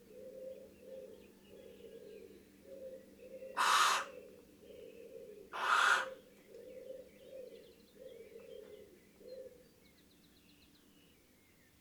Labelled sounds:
Western Barn Owl (Tyto alba)